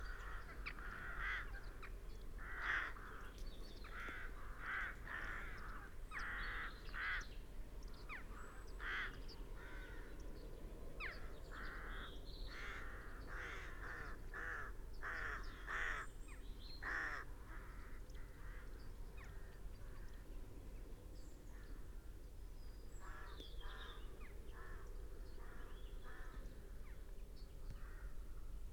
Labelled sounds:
Rook (Corvus frugilegus)
- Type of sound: call, flight call
- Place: Ryedale District (near West Lutton), North Yorkshire, England, United Kingdom
- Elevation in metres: 100
- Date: 2017-01-08 08:46